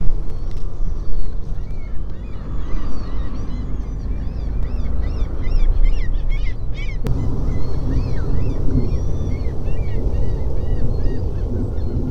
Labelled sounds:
Common Gull (Larus canus)
- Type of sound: call
- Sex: male
- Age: adult
- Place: Glendale, County Wexford, Ireland
- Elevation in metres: 0
- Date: 2022-08-14 17:30
- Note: Pair calling